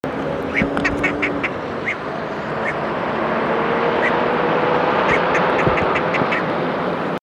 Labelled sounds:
Crested Duck (Lophonetta specularioides)
- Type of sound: call
- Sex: female, male
- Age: adult
- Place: Puerto Natales, XII Region, Chile
- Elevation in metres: 0
- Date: 2020-01-10 07:00